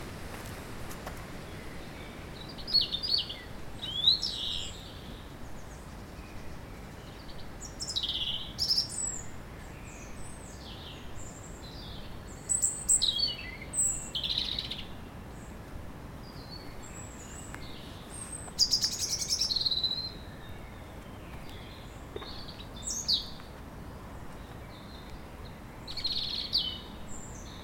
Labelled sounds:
European Robin (Erithacus rubecula)
- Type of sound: song
- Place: Göttingen, Niedersachsen, Germany
- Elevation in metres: 200
- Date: 2019-04-25 16:30
- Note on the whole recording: One male doing a beautiful and complex song for almost 10 minutes. There was another male siging about 50 meters. He changed of perch during its repertoire . basically moving between branches near the ground. Recording distance was 5 meters